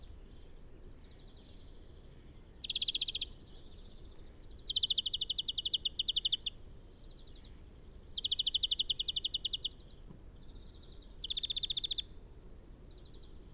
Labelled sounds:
European Greenfinch (Chloris chloris)
- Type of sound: call, song
- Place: Dervaig, Argyll and Bute, Scotland, United Kingdom
- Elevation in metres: 0
- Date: 2015-05-16 06:52
- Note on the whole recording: Greenfinch call ... not filtered ... parabolic